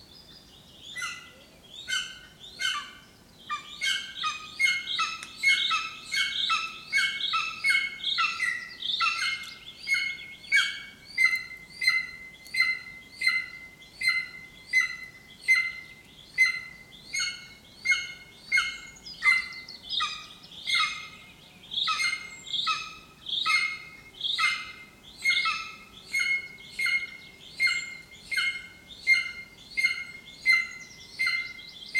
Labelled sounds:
Golden Eagle (Aquila chrysaetos)